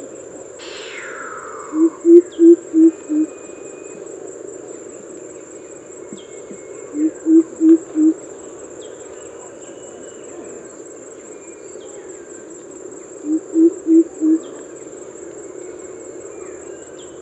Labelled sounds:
Greater Coucal (Centropus sinensis)
- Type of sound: song